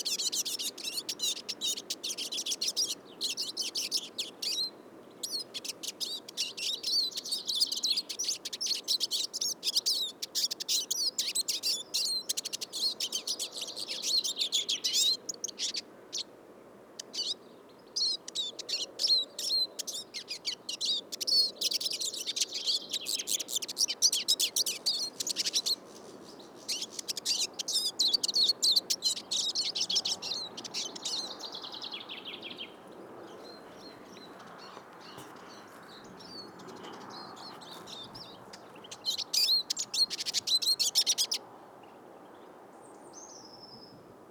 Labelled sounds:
Eurasian Siskin (Spinus spinus)
- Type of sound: song